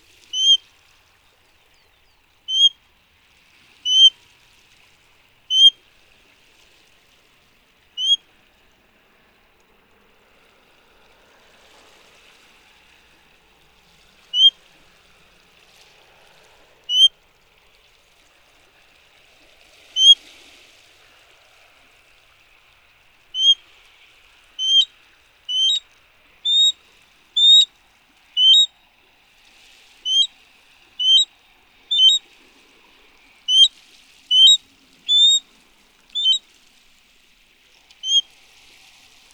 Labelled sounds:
Magellanic Oystercatcher (Haematopus leucopodus)
- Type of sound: call